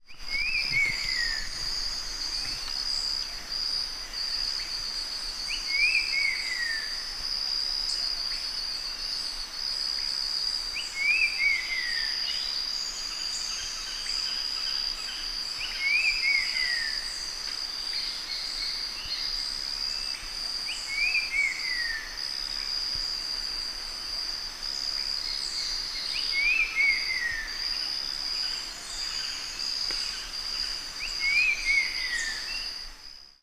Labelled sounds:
Slate-colored Grosbeak (Saltator grossus)
- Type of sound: song
- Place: Wild Sumaco Lodge, Cantón Archidona, Napo, Ecuador
- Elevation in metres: 1500
- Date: 2024-03-05 08:54